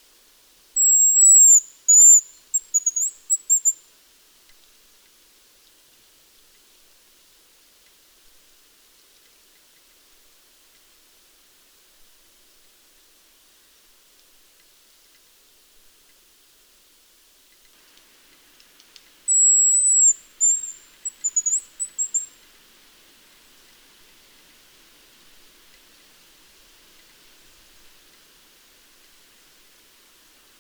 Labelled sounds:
Hazel Grouse (Tetrastes bonasia)
- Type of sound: song